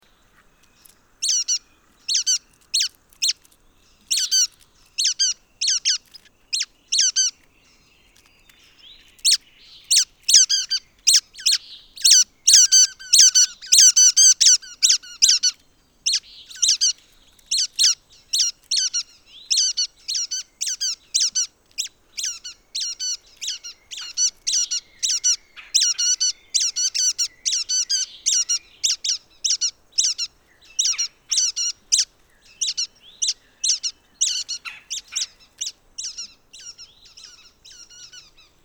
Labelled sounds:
Brown-headed Nuthatch (Sitta pusilla)
- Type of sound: call
- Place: Three Lakes WMA, Prairie Lakes Unit, Osceola Co., Florida, United States
- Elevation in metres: 20
- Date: 2012-05-20 07:45
- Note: calls from a group of six or so birds in response to playback of Eastern Screech-Owl